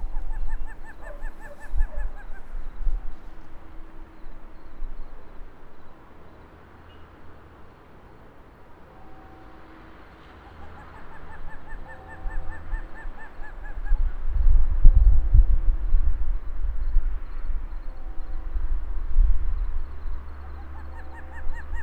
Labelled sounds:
Koepcke's Screech Owl (Megascops koepckeae)
- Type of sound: song